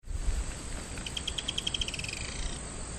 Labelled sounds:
Curve-billed Reedhaunter (Limnornis curvirostris)
- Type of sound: call
- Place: Banhado do Maçarico region, Rio Grande, Rio Grande do Sul, Brazil
- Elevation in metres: 6
- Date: 2011-06-06 14:00
- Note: After playback; in sawgrass - bullrush marsh